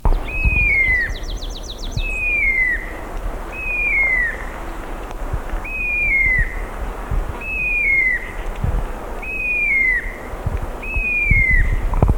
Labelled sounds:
Chestnut-sided Shrike-Vireo (Vireolanius melitophrys)
- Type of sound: song
- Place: La Cumbre, Oaxaca, Mexico
- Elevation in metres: 2800
- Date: 1995-02-27